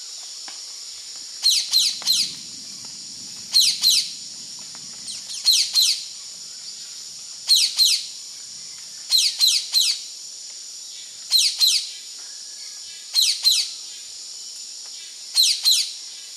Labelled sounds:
Blue-rumped Parrot (Psittinus cyanurus)
- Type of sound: call